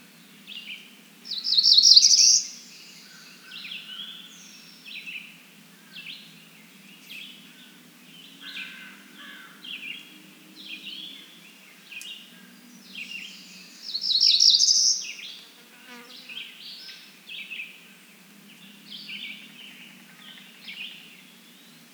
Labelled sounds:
Cerulean Warbler (Setophaga cerulea)
- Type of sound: song